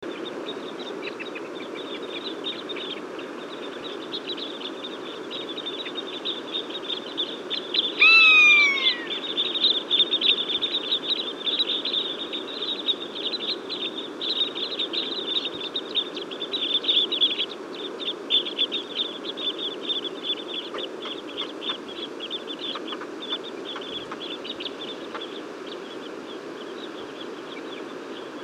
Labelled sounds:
Parrot Crossbill (Loxia pytyopsittacus)
- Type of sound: call, flight call
- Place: Finland Inari, Pohjois-Lappi, Lapland, Finland
- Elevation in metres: 200
- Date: 2004-06-28